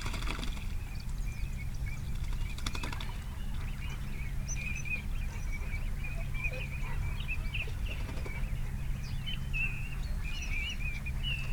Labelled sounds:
Song Thrush (Turdus philomelos)
- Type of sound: song